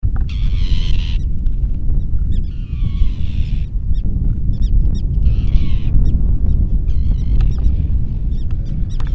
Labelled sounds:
White-cheeked Tern (Sterna repressa)
- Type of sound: alarm call, flight call
- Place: Abu Dhabi, United Arab Emirates
- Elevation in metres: 0
- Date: 2014-06-13 09:30
- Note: Same colony during same visit as XC181982